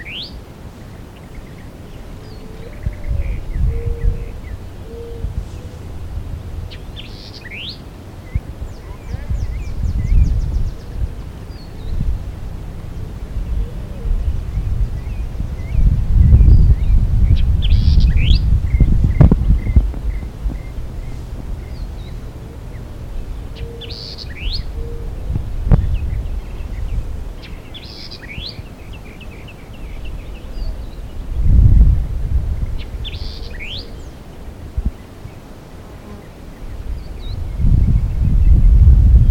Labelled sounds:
White-eyed Vireo (Vireo griseus)
- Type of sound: song